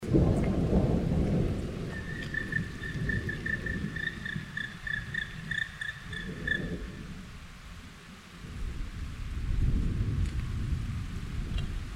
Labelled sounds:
Black Woodpecker (Dryocopus martius)
- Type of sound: song
- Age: juvenile
- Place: Xinzhou, Shanxi, China
- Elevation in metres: 2200
- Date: 2021-07-10 12:30